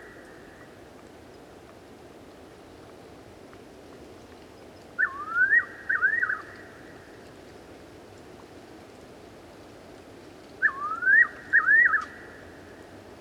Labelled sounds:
Fiery-necked Nightjar (Caprimulgus pectoralis)
- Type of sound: song